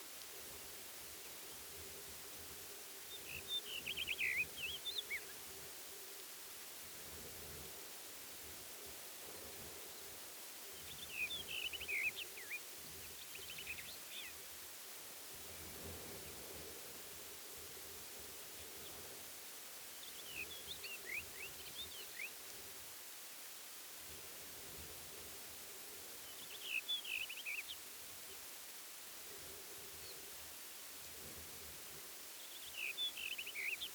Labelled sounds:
Common Rock Thrush (Monticola saxatilis)